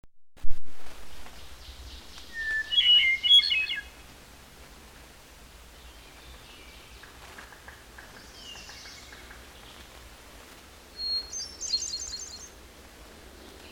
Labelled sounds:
Hermit Thrush (Catharus guttatus)
- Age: adult
- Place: Tillinghast Pond Management Area (near West Greenwich), Kent County, Rhode Island, United States
- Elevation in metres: 130
- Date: 2022-06-04 10:30